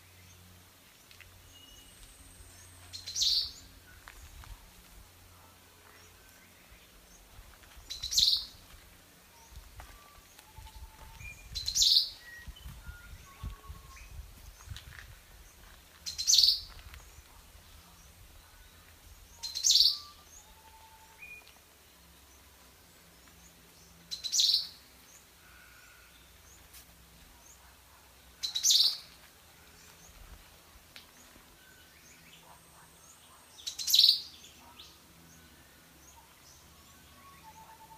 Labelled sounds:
Cabanis's Wren (Cantorchilus modestus)
- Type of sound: call